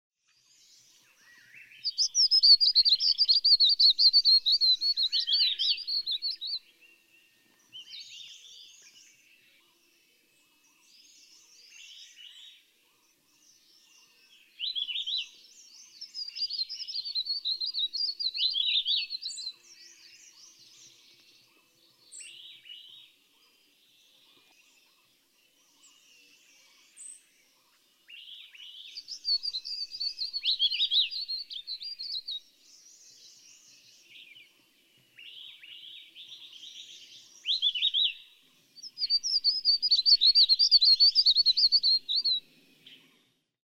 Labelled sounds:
Verditer Flycatcher (Eumyias thalassinus)